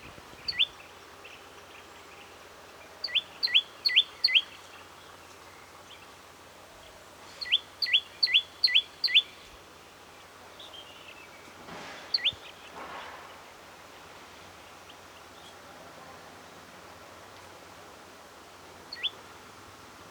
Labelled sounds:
Common Tailorbird (Orthotomus sutorius)
- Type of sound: song
- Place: Pedro Scout Camp Road, Sri Lanka
- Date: 2022-03-07 11:21